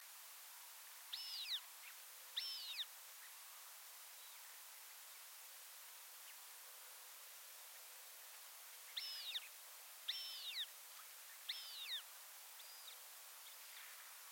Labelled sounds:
Northern Harrier (Circus hudsonius)
- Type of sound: call
- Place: Havasu NWR, Mohave County, Arizona, United States
- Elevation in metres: 140
- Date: 2013-02-03 10:30